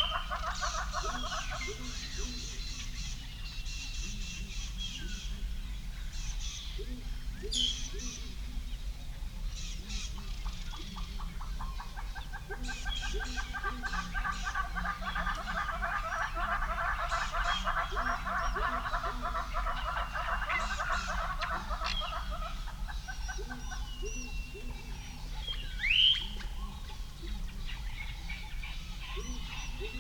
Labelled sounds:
Southern Red-billed Hornbill (Tockus rufirostris)